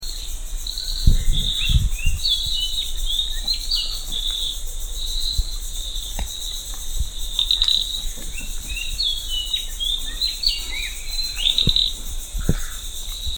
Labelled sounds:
Brown Fantail (Rhipidura drownei)
- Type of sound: song
- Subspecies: drownei
- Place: Mt. Balbi, Autonomous Region of Bougainville, Papua New Guinea
- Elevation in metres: 2000
- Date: 2022-11-07 05:47